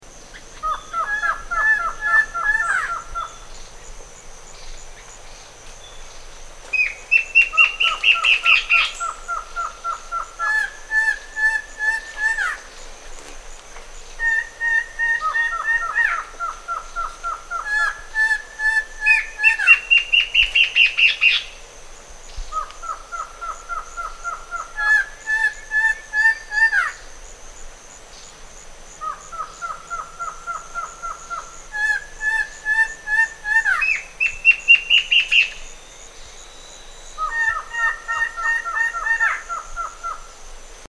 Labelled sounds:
Plain-winged Antshrike (Thamnophilus schistaceus)
- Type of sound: canto
- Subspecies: schistaceus
- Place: Mutum - Transecto 6 - MD, Porto Velho-RO, Rondônia, Brazil
- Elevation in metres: 100
- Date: 2015-10-25 07:10